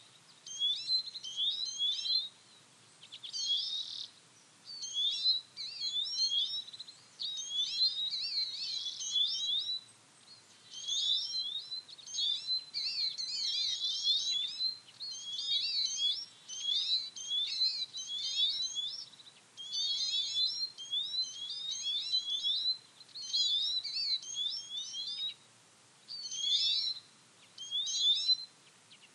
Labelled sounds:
Eurasian Siskin (Spinus spinus)
- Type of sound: alarm call